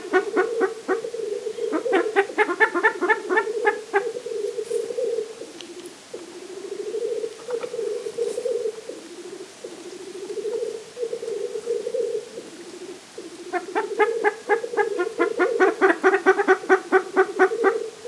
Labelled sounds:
Black Grouse (Lyrurus tetrix)
- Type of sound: song